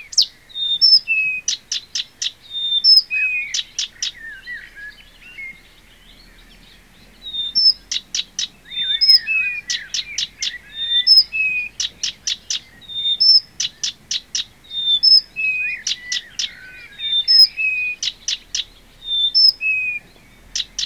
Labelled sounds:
Blyth's Reed Warbler (Acrocephalus dumetorum)
- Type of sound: song